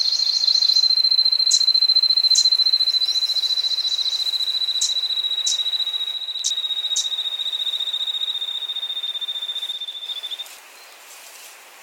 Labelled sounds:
Yellow-bellied Bush Warbler (Horornis acanthizoides)